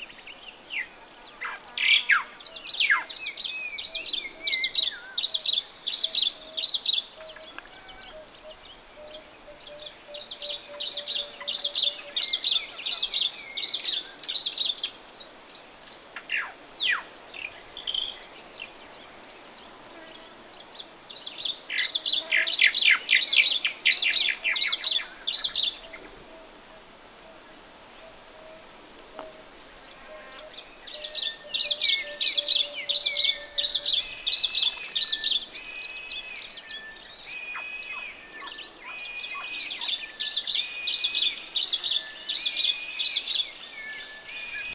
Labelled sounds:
White-browed Sparrow-Weaver (Plocepasser mahali)
- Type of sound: song
- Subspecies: pectoralis
- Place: Liwonde Safari Camp, Machinga, Southern Region, Malawi
- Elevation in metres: 480
- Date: 2015-12-05 13:12